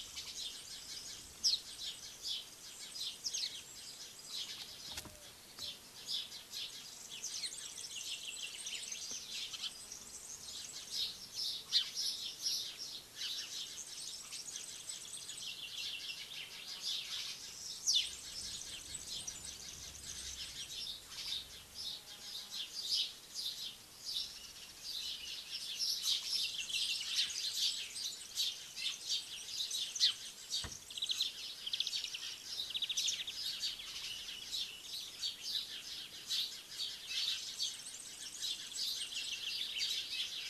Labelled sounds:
House Sparrow (Passer domesticus)